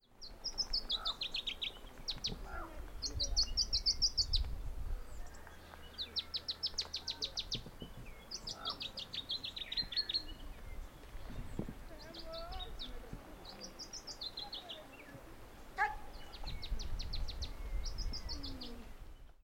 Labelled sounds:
Brown Woodland Warbler (Phylloscopus umbrovirens)
- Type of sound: song
- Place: B30 below Lemolima Lodge, Simien NP, North Gondar, Amhara, Ethiopia
- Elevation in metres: 2800
- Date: 2019-04-11 10:30
- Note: Song of bird singing at close range from scrubby open forest on slope near road. Also Fan-tailed Raven, calling as soaring over